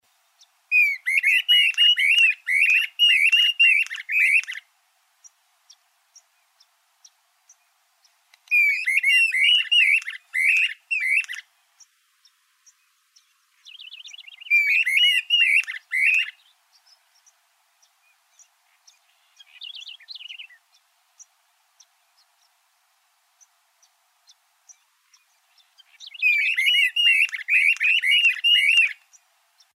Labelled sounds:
Streamer-tailed Tyrant (Gubernetes yetapa)
- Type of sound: song
- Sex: female, male
- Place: Parque Nacional Serra da Canastra, São Roque de Minas, MG, Brazil
- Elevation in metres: 1100
- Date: 2018-08-08 08:00